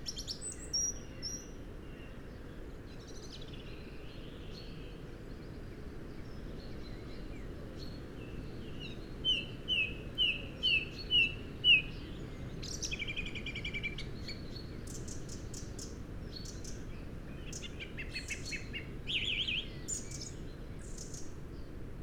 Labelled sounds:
Song Thrush (Turdus philomelos)
- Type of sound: song